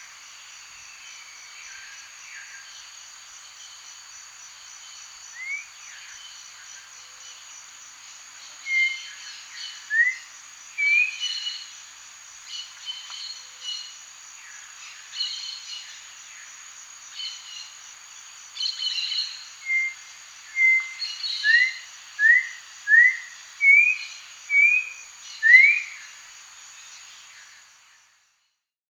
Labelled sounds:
Orange-backed Troupial (Icterus croconotus)